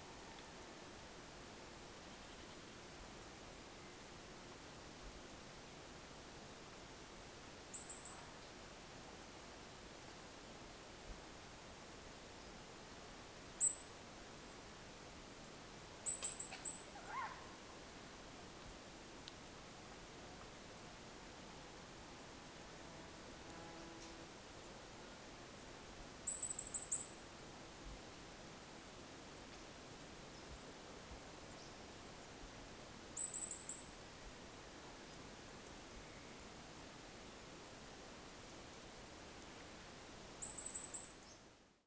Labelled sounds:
Common Firecrest (Regulus ignicapilla)
- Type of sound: call